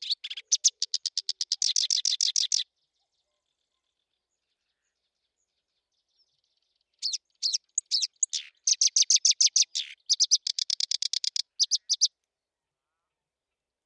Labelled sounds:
Black-browed Reed Warbler (Acrocephalus bistrigiceps)
- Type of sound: song